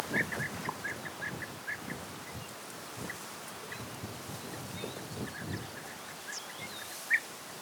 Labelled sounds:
European Bee-eater (Merops apiaster)
- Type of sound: flight call
- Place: Salinas da Ribeira do Almargem, Tavira, Faro, Portugal
- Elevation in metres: 0
- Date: 2021-04-10 12:23
- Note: Recorder: Zoom H1n Windscreen: Zoom WSU-1 Editing: Audacity (High-pass filter 500Hz/6dB, sound normalized to -3dB)